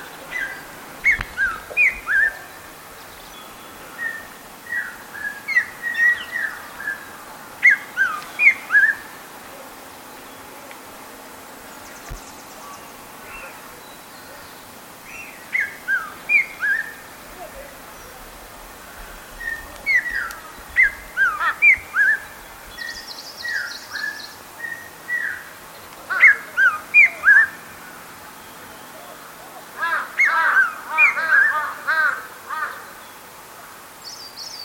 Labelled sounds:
Giant Laughingthrush (Ianthocincla maxima)